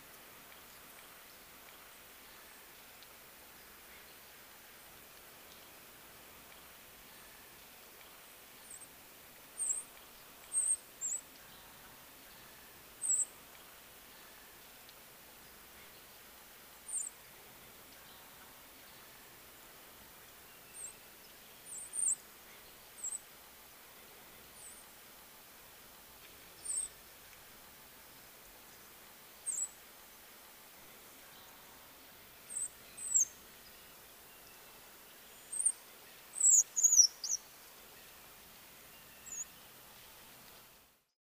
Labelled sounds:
California Towhee (Melozone crissalis)
- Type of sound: call